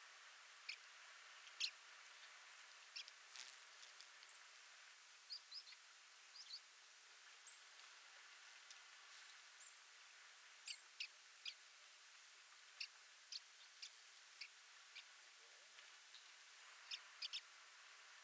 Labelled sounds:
European Rock Pipit (Anthus petrosus)